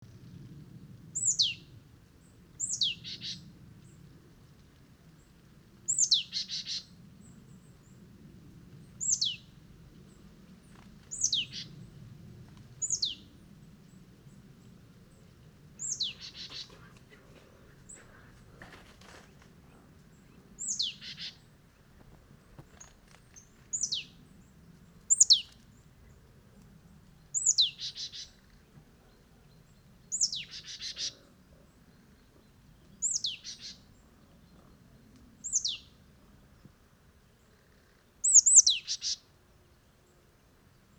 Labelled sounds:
Marsh Tit (Poecile palustris)
- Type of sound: alarm call
- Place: La Bâtie-des-Fonds, Drome, Rhone-Alpes, France
- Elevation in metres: 1300
- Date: 2013-11-02 16:00